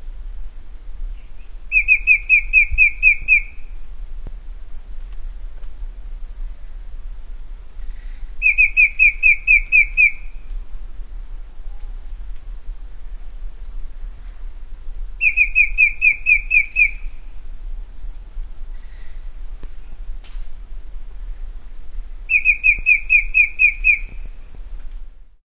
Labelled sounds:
Black-headed Antbird (Percnostola rufifrons)
- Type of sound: song